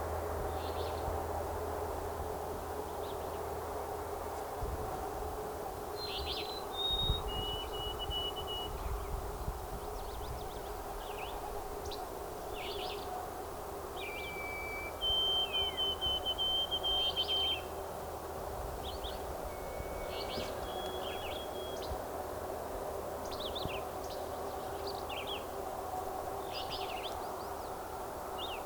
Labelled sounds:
White-throated Sparrow (Zonotrichia albicollis)
- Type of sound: song